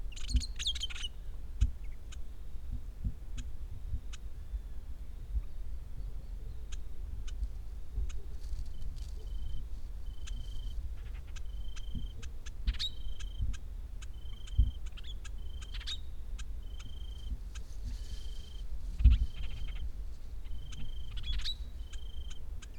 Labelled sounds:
Lesser Grass Finch (Emberizoides ypiranganus)